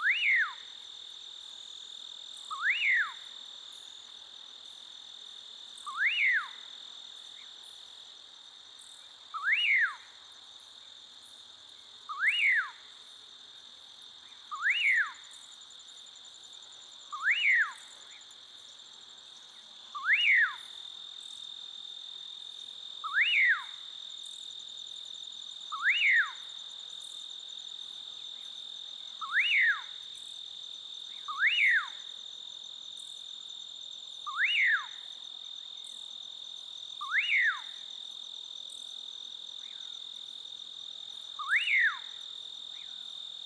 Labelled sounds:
Pauraque (Nyctidromus albicollis)
- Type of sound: song